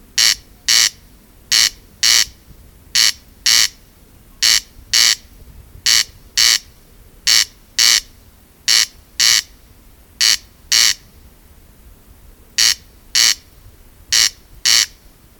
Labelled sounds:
Corn Crake (Crex crex)
- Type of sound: song